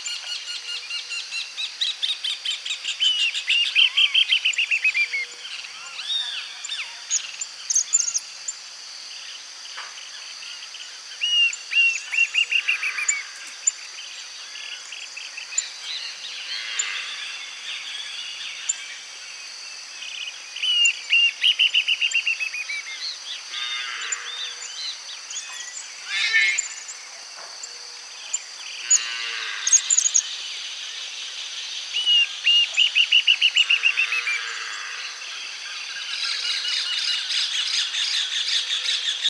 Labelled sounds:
Narrow-billed Woodcreeper (Lepidocolaptes angustirostris)
- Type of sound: song